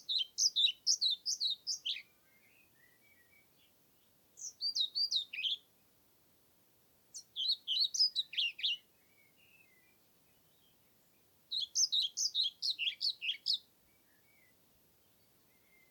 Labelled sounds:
European Pied Flycatcher (Ficedula hypoleuca)
- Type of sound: song